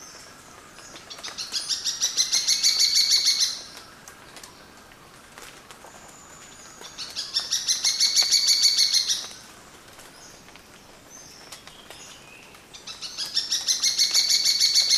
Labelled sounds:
Uniform Treehunter (Thripadectes ignobilis)
- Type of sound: song